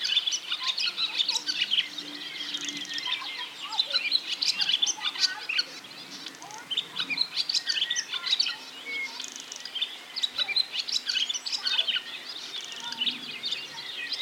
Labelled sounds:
Barn Swallow (Hirundo rustica)
- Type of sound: song